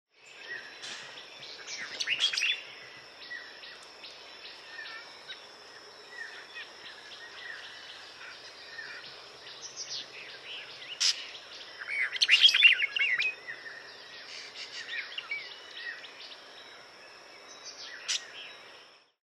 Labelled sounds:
Black-bellied Starling (Notopholia corusca)
- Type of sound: song
- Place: Oribi gorge, Kwazulu-Natal, South Africa
- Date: 2014-10-31 07:00